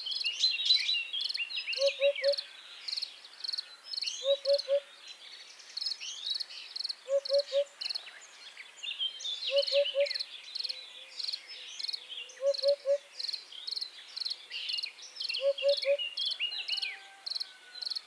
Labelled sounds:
Eurasian Hoopoe (Upupa epops)